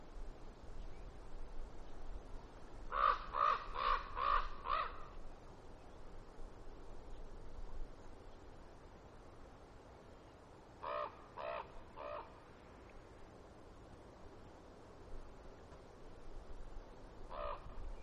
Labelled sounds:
Northern Raven (Corvus corax)
- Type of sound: call
- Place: Narvak Lake North, Alaska, United States
- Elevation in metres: 186
- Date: 2014-06-15